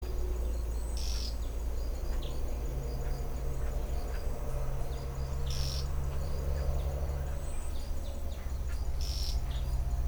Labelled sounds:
Taiga Flycatcher (Ficedula albicilla)
- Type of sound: call
- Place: Tambon Mae Win, Amphoe Mae Wang, Chang Wat Chiang Mai, Thailand
- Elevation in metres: 460
- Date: 2018-11-09 06:30